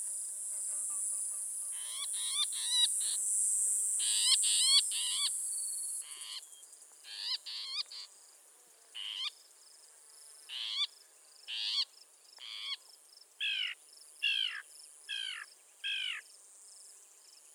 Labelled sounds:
Northern Mockingbird (Mimus polyglottos)
- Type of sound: song